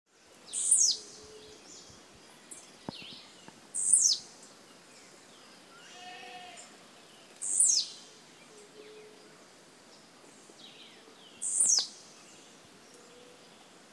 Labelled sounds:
Blue-black Grassquit (Volatinia jacarina)
- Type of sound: song
- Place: Reserva Natural La Ceiba (Zapotillo - Loja) Cabeza de Toro, Ecuador
- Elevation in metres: 460
- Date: 2015-04-30 07:00